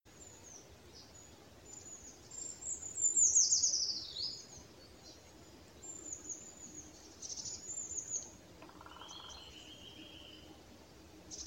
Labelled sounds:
Eurasian Treecreeper (Certhia familiaris)
- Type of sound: song
- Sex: male
- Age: adult
- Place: Darda, Općina Darda, Osijek-Baranja County, Croatia
- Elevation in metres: 80
- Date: 2022-02-18 09:30
- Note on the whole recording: singing whilst foraging on Alnus glutinosa, Populus alba and Salix alba trunks